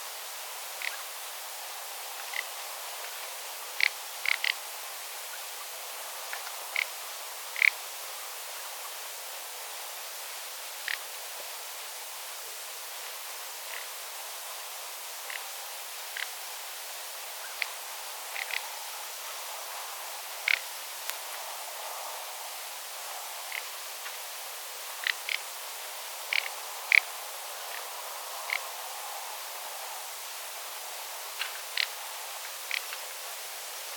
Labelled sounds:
Little Bustard (Tetrax tetrax)
- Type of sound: song